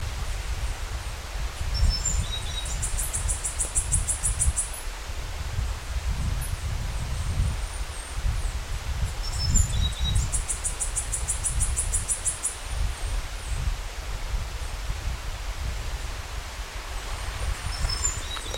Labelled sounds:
Slate-colored Seedeater (Sporophila schistacea)
- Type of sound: song
- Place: Salto Velo de Novia, Alejandría, Antioquia, Colombia
- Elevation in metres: 1600
- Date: 2015-10-31 09:39